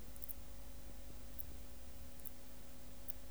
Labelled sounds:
Perez's Saddle Bush-cricke (Parasteropleurus perezii)
- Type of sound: calling song
- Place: Castellon, Tal südl. des Puerto de Querol (südöstl. Morella), Spain
- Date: 1980-10-01